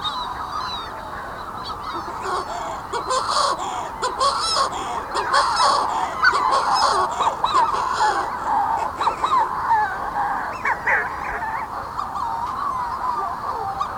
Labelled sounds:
Manx Shearwater (Puffinus puffinus)